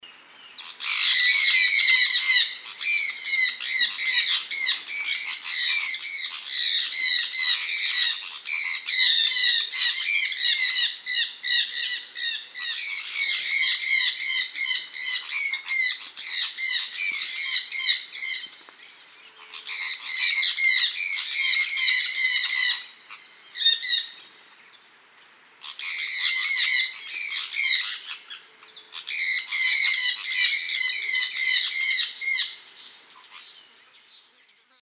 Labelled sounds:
Golden-capped Parakeet (Aratinga auricapillus)
- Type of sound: Calls, perched
- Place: Brazil Itacarambi, MG, Brazil
- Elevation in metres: 550
- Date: 1999-12-19 17:17